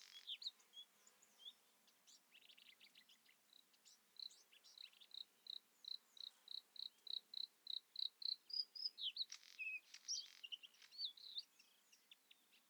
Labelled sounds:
Bluethroat (Luscinia svecica)
- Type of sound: song